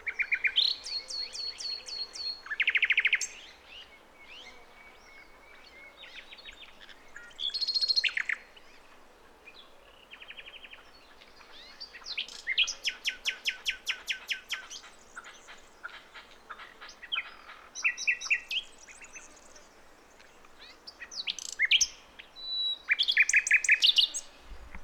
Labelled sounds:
Common Nightingale (Luscinia megarhynchos)
- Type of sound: song